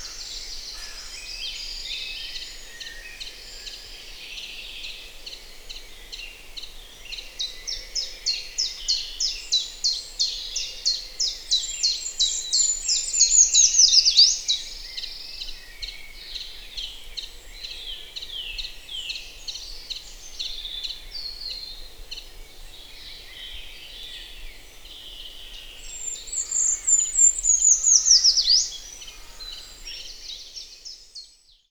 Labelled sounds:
Eurasian Treecreeper (Certhia familiaris)
- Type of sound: song